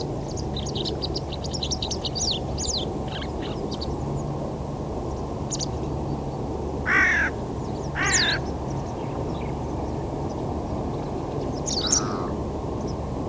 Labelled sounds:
White Wagtail (Motacilla alba)
- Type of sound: autumn singing